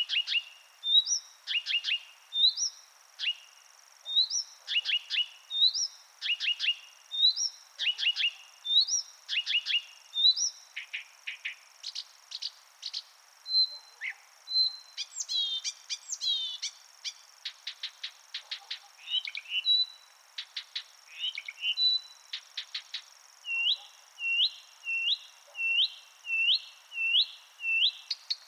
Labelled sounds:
Blyth's Reed Warbler (Acrocephalus dumetorum)
- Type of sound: song